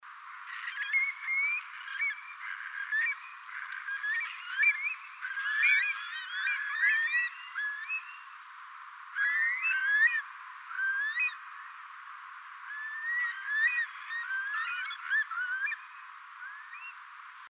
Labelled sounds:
Eurasian Curlew (Numenius arquata)
- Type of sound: call
- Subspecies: arquata
- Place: Cresswell Pond, Northumberland, United Kingdom
- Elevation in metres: 4
- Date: 2010-11-28 15:30